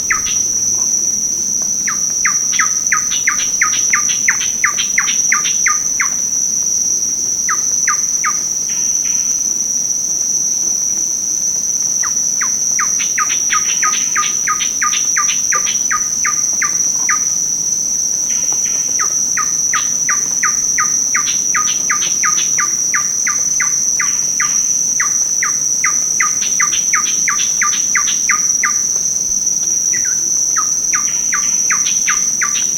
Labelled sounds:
Grey-cheeked Tit-Babbler (Mixornis flavicollis)
- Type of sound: song